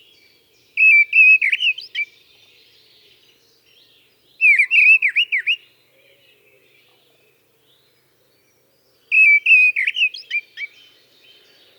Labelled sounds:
Mistle Thrush (Turdus viscivorus)
- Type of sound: song